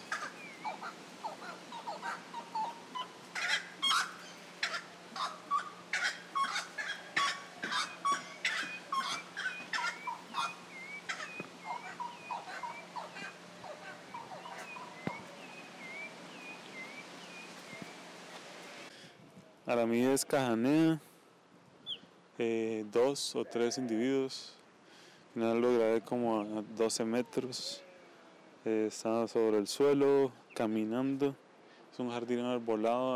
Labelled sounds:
Grey-cowled Wood Rail (Aramides cajaneus)
- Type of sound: song